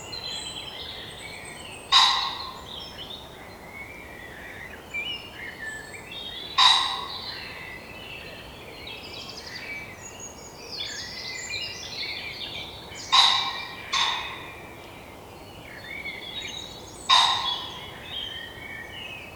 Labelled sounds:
Common Pheasant (Phasianus colchicus)
- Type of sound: call